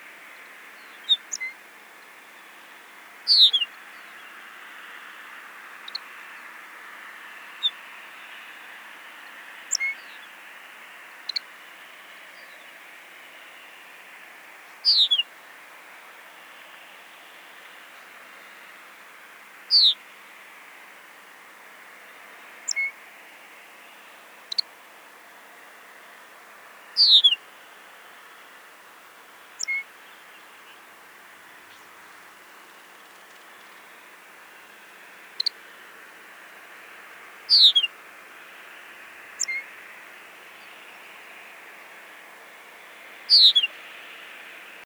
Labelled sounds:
Lapland Longspur (Calcarius lapponicus)
- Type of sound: call